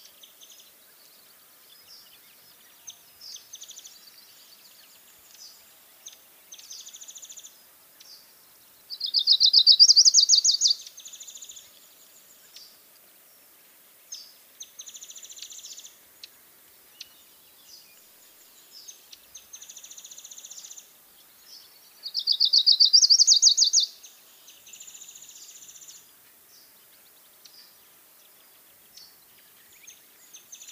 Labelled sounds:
Lucy's Warbler (Leiothlypis luciae)